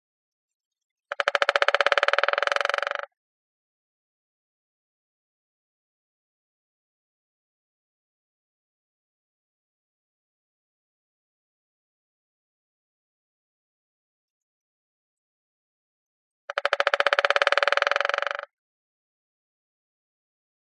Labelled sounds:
White-backed Woodpecker (Dendrocopos leucotos)
- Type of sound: drumming
- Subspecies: carpathicus
- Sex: male
- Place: Košický kraj, Slovakia
- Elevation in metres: 600
- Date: 2019-04-15 14:00